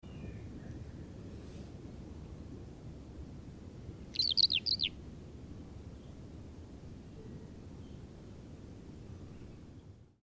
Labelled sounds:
Eurasian Skylark (Alauda arvensis)
- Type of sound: nocturnal flight call
- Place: Helsinki, Santahamina, Finland
- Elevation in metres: 10
- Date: 2022-04-28 07:27